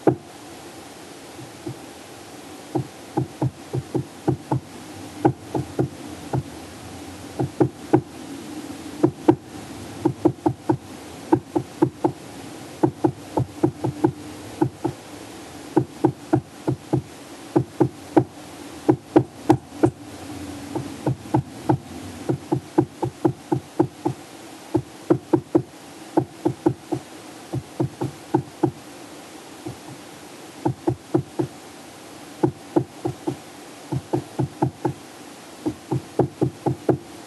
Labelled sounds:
Black Woodpecker (Dryocopus martius)
- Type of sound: drumming